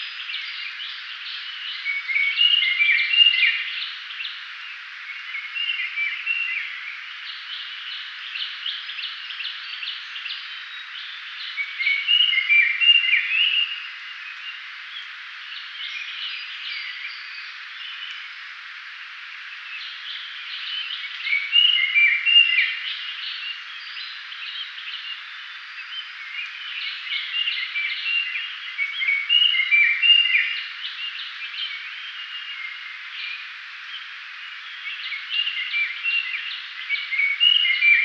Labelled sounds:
Dapple-throat (Arcanator orostruthus)
- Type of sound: song